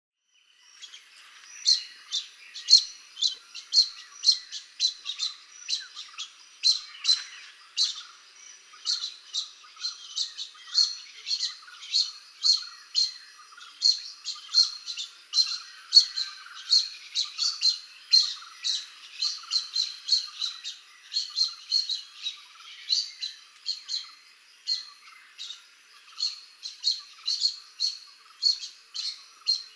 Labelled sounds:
Rufous Babbler (Argya subrufa)
- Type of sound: call
- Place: Idamalayer Dam Road, Idukki County, Kerala, India
- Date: 2017-04-10 7:30